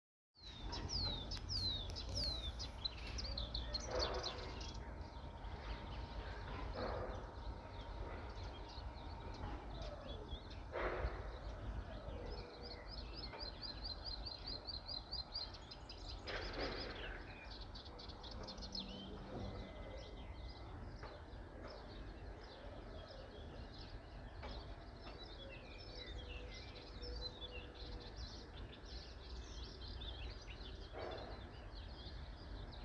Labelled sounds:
Melodious Warbler (Hippolais polyglotta)
- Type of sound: song
- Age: adult
- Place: Schaan, Schaan, Liechtenstein
- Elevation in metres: 440
- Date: 2022-05-17 08:16
- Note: First heard singing hidden inside a bush next to the railroadtrack, later also seen completly exposed on top of the bushes